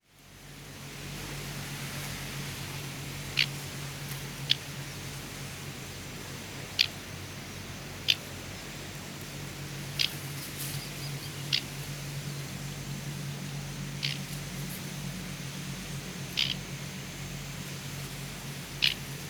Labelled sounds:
Eurasian Reed Warbler (Acrocephalus scirpaceus)
- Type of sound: call
- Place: Marjal dels Moros (Sagunt), Valencia, Comunidad Valenciana, Spain
- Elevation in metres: 0
- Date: 2020-07-07 08:03
- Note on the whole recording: Grabado en un carrizal denso sobre lámina de agua